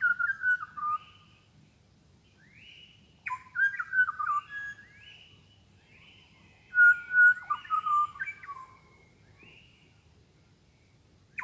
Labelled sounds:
Pied Butcherbird (Cracticus nigrogularis)
- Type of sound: dawn song